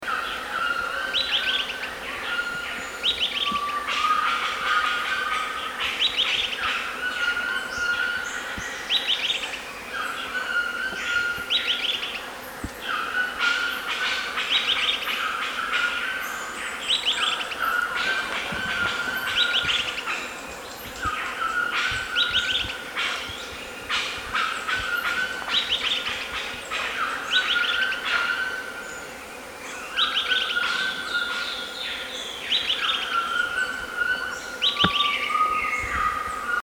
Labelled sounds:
Sooty-headed Tyrannulet (Phyllomyias griseiceps)
- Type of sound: song
- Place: Amajari, State of Roraima, Brazil
- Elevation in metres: 130
- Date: 2019-01-27 07:30